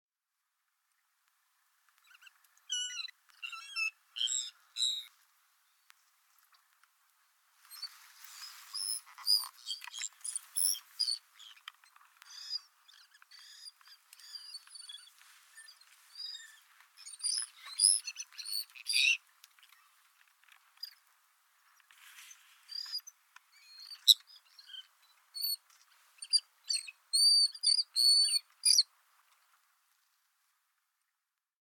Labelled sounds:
Lesser Crested Tern (Thalasseus bengalensis)
- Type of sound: alarm call
- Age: adult
- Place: Sekinchan, Selangor, Malaysia
- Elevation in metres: 10
- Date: 2023-11-17 08:00
- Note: offshore. Prevent other birds from trying to take over its territory